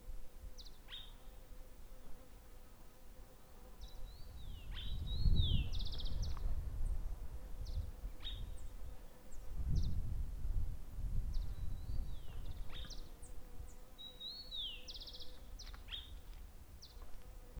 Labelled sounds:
Ornate Tinamou (Nothoprocta ornata)
- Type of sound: Song